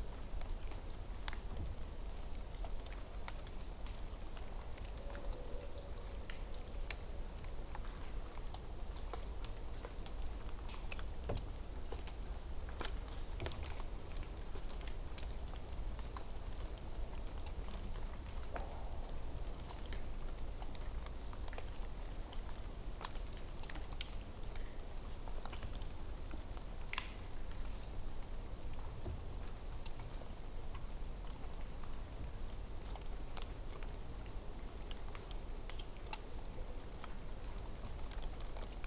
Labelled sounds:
Eurasian Eagle-Owl (Bubo bubo)
- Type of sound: song